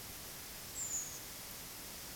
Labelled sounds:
Redwing (Turdus iliacus)
- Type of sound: call, flight call, nocturnal flight call
- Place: Arrondissement de Saumur (near Parnay), Maine-et-Loire, Pays de la Loire, France
- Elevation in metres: 30
- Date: 2023-10-17 21:17
- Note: ID ? Turdus iliacus ?